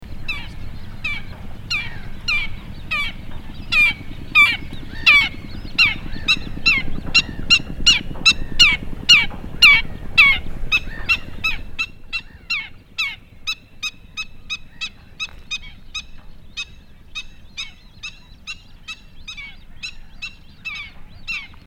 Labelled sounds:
Black-winged Stilt (Himantopus himantopus)
- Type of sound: flight call
- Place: Fujin Hei Yupao National Wetlands Park, Heilongjiang, China
- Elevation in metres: 60
- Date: 2012-07-04 04:20
- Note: Scattered nesting birds in the wetland - this is probably one of them, taking flight because we were near an (unseen) nest near the road